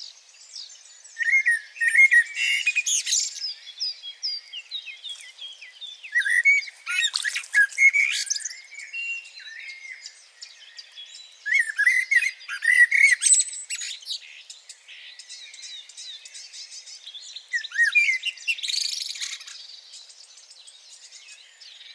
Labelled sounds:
Common Blackbird (Turdus merula)
- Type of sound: song